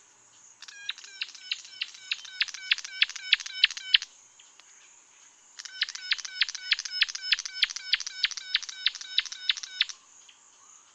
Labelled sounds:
Grey-backed Camaroptera (Camaroptera brevicaudata)